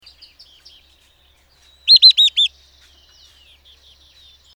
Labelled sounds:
White-crested Elaenia (Elaenia albiceps)
- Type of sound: call
- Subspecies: modesta
- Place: Chaca Valley, XV Region, Chile
- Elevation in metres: 120
- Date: 2011-11-19 10:10